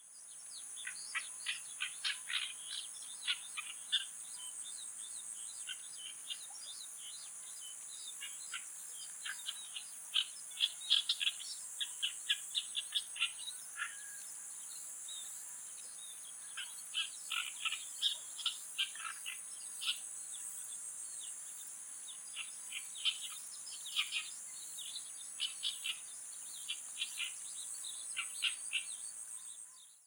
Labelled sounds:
Oriental Reed Warbler (Acrocephalus orientalis)
- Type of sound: song
- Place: That Luang (south), Vientiane Prefecture, Laos
- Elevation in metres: 170
- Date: 2020-11-01 08:15